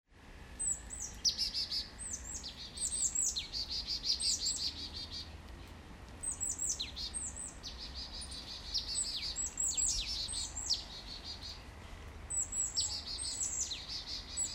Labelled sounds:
Marsh Tit (Poecile palustris)
- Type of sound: call
- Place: Summer Palace, Beijing, China
- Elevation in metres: 60
- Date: 2019-05-26 15:45